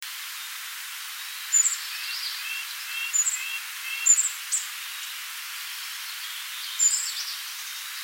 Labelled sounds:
American Bushtit (Psaltriparus minimus)
- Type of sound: song
- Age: adult
- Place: 2310 North Wygant Street, North Portland, Multnomah County, Oregon, United States
- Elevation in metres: 60
- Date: 2019-03-30 09:22